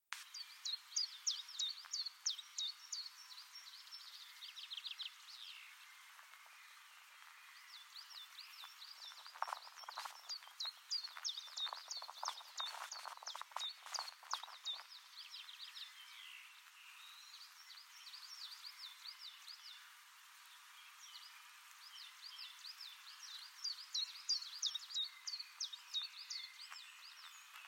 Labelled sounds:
Common Chiffchaff (Phylloscopus collybita)
- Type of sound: song
- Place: Mittelsachsen (near Freiberg), Chemnitz, Sachsen, Germany
- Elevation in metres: 480
- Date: 2020-04-15 19:00
- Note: The bird sat rather calmly on a pine tree in a clearing in the municipal woods of Freiberg, Saxony